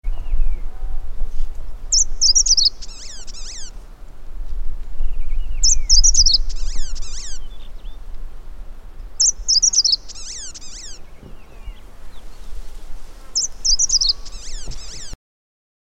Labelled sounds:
Grey-sided Bush Warbler (Cettia brunnifrons)
- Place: Pele La, Bhutan
- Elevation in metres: 3450
- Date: 2010-01-05